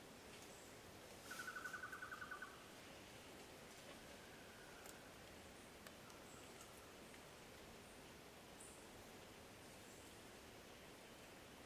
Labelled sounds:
Lance-tailed Manakin (Chiroxiphia lanceolata)
- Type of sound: call, song
- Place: Colosó, Sucre, Colombia
- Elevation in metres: 170
- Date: 2017-02-25 10:30
- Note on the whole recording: Interference spliced out